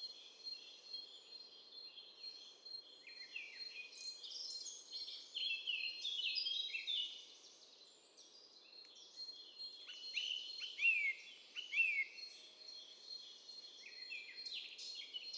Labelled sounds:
Song Thrush (Turdus philomelos)